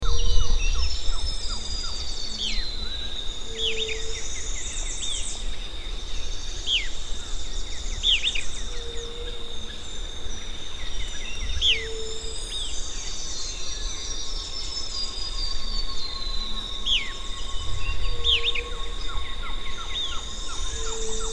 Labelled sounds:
Euler's Flycatcher (Lathrotriccus euleri)
- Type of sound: song
- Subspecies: euleri
- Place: Forestal Belga (Cruce Caballero), San Pedro, Misiones, Argentina
- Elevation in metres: 420
- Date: 2019-10-13 10:00
- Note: BLL520-01 "AVES ARGENTINAS/AOP Inventario Fauna"